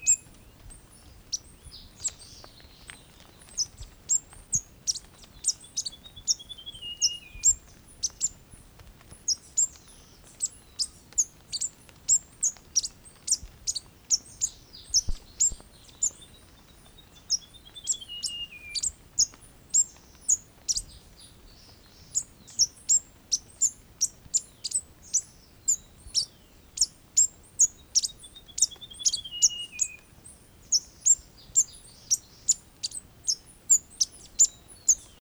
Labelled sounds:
Plushcap (Catamblyrhynchus diadema)
- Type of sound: song